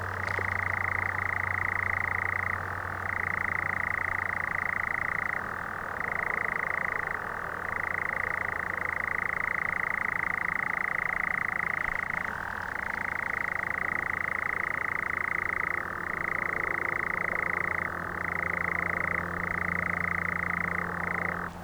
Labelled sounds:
European Nightjar (Caprimulgus europaeus)
- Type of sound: song
- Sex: male
- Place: Leusden, Leusden, Utrecht, Netherlands
- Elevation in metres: 10
- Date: 2023-06-25 22:35